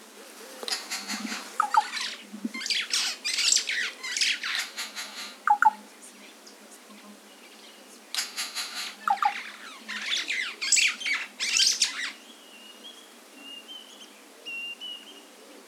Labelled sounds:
Slate-colored Boubou (Laniarius funebris)
- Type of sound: call, duet
- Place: Tortilis Camp, Amboseli, Kajiado County, Kenya
- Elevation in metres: 1200
- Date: 2023-05-14 13:22